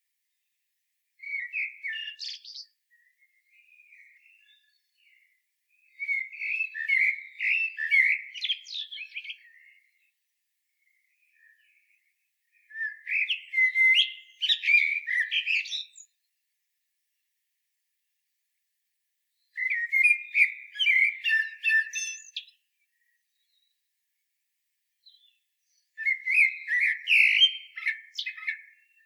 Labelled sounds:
Common Blackbird (Turdus merula)
- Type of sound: song